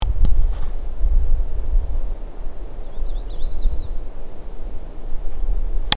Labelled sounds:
Bahama Warbler (Setophaga flavescens)
- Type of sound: song
- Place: The Y, Bahamas
- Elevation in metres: 10
- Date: 2014-12-07 09:30